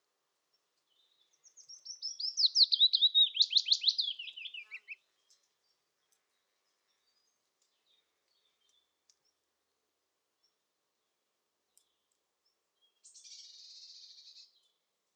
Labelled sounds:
Willow Warbler (Phylloscopus trochilus)
- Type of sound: song
- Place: Rochefort-en-Yvelines, Yvelines, Île-de-France, France
- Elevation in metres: 110
- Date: 2020-05-16 21:00